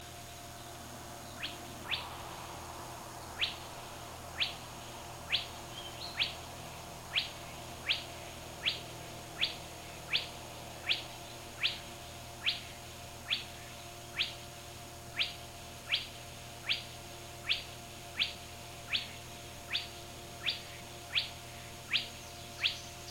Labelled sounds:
Spotted Crake (Porzana porzana)
- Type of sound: song
- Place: Falkenstendammen, Horten, Vestfold, Norway
- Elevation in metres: 10
- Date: 1990-05-03 22:00
- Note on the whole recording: This is a ca. one minute recording towards the end of the original seven minute recording when the crake sang most intensely. Some recording pause clicks may have been edited out. Habitat: Rank vegetation, reeds and fast flowing stream